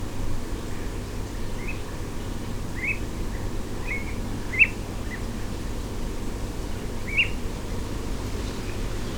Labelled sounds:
Common Ringed Plover (Charadrius hiaticula)
- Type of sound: flight call, nocturnal flight call
- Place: Great Britain (near Winchester), Hampshire, England, United Kingdom
- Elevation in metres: 40
- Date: 2020-05-16 23:58